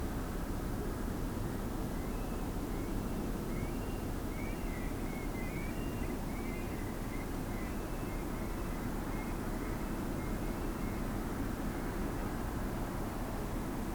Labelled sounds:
Eurasian Stone-curlew (Burhinus oedicnemus)
- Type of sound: nocturnal flight call
- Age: adult
- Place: Xylofagou, Ammochostos, Cyprus
- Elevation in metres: 50
- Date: 2024-03-16 02:23